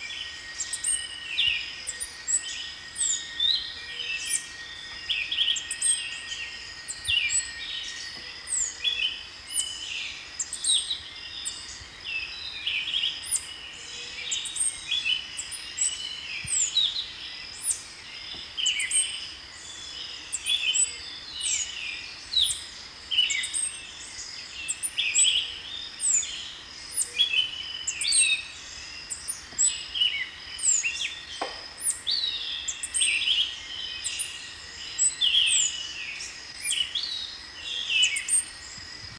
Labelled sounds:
Sierra Nevada Brushfinch (Arremon basilicus)
- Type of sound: song